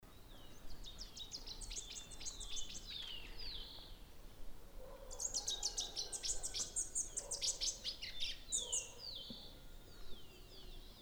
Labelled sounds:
Bright-rumped Yellow Finch (Sicalis uropigyalis)
- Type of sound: song
- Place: Abra Pampa, Jujuy, Argentina
- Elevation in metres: 3500
- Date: 2012-02-13 06:00